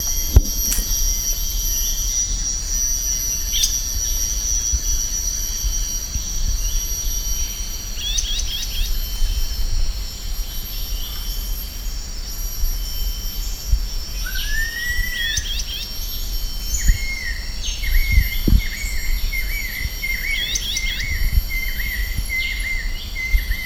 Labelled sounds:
Buff-vented Bulbul (Iole crypta)
- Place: Taman Negara, Sungai Relau, Merapoh, Pahang, Malaysia
- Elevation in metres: 180
- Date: 2024-04-05 12:17